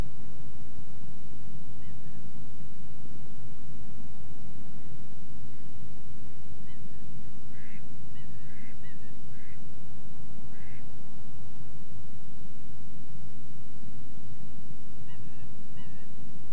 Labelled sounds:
Eurasian Coot (Fulica atra)
- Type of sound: nocturnal flight call
- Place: Tacumshane, Wexford, County Wexford, Ireland
- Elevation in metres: 0
- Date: 2022-02-27 01:30